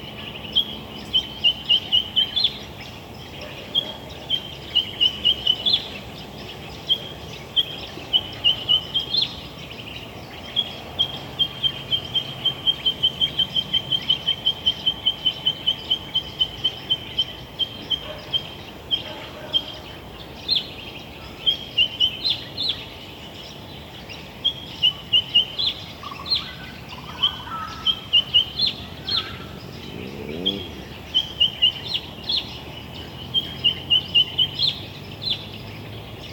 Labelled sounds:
White-throated Honeyeater (Melithreptus albogularis)
- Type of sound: dawn song